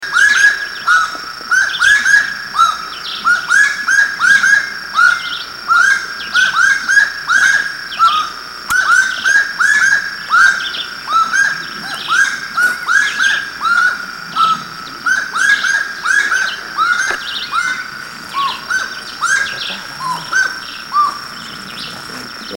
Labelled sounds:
Slaty-breasted Wood Rail (Aramides saracura)
- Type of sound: song
- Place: Miracatu, Sao Paulo State, Brazil
- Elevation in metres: 40
- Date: 2000-11-04